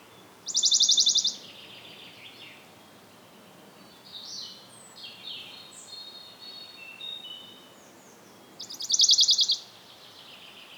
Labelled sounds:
Western Bonelli's Warbler (Phylloscopus bonelli)
- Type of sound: song